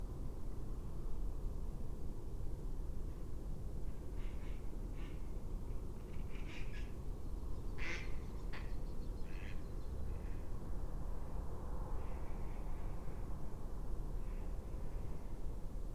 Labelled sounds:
Mallard (Anas platyrhynchos)
- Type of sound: nocturnal flight call
- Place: Great Britain, North Yorkshire, England, United Kingdom
- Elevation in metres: 30
- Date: 2021-04-13 01:30